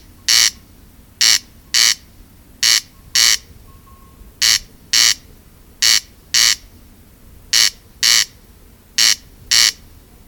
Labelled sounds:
Corn Crake (Crex crex)
- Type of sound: song